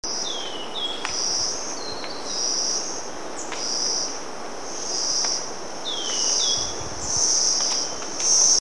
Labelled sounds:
Golden-faced Tyrannulet (Zimmerius chrysops)
- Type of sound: call
- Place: above La Cumbre, Rio San Francisco drainage, Cajamarca, Peru
- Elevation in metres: 1800
- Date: 2006-12-05